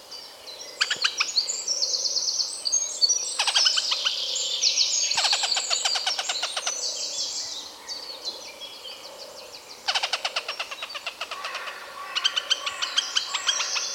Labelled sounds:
Hen Harrier (Circus cyaneus)
- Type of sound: alarm call